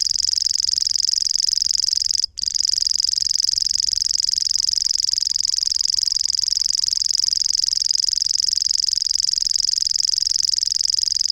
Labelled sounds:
Common Grasshopper Warbler (Locustella naevia)
- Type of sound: song